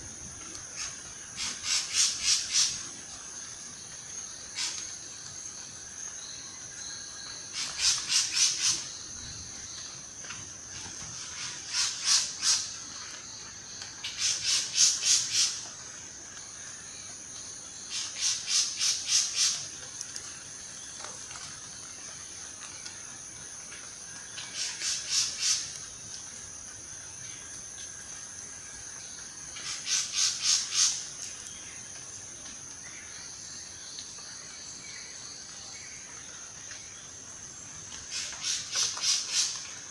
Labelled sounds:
Red-throated Ant Tanager (Habia fuscicauda)
- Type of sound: call
- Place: Pipeline Road, Soberania National Park, Panama
- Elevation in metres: 70
- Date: 2020-07-28 07:20